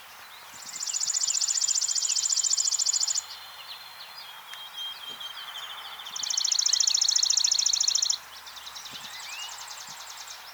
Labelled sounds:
Chipping Sparrow (Spizella passerina)
- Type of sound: song